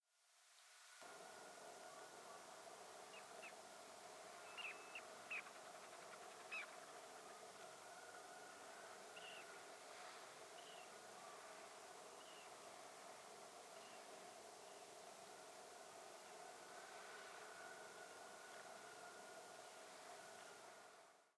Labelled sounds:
Dunlin (Calidris alpina)
- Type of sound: nocturnal flight call
- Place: Kabeltromlebakken, Grenen, Skagen, Fredrikshavn Kommune, Denmark
- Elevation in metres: 0
- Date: 2020-08-28 04:09